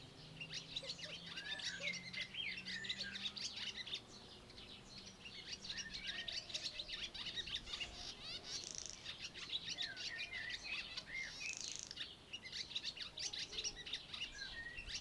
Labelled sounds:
Barn Swallow (Hirundo rustica)
- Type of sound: song
- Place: Gmina Jemielno (near Osłowice), górowski, Dolnośląskie, Poland
- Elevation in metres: 130
- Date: 2021-06-03 11:42